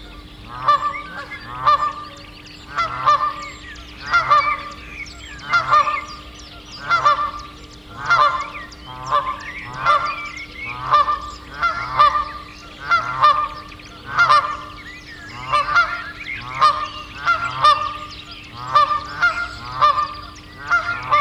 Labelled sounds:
Canada Goose (Branta canadensis)
- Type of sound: song